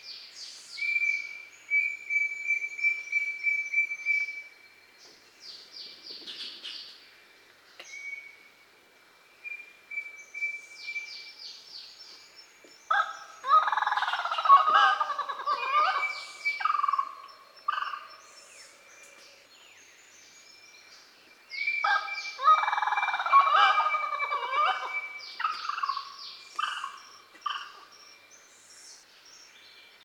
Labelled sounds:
Orange-footed Scrubfowl (Megapodius reinwardt)
- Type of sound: song